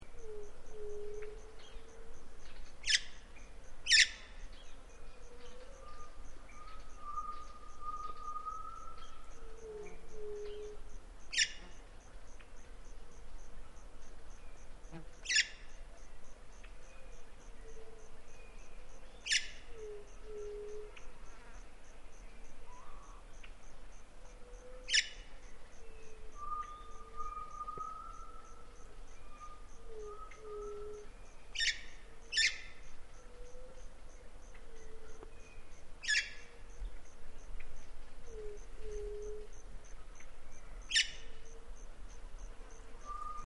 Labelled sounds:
Scaly-headed Parrot (Pionus maximiliani)
- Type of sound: call
- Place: Pantanal Wildlife Center, MT, Brazil
- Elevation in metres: 110
- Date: 2011-09-02 17:12
- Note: Chirpy calls for a bird atop a 10m-high leafless tree. Habitat is tropical deciduous woodland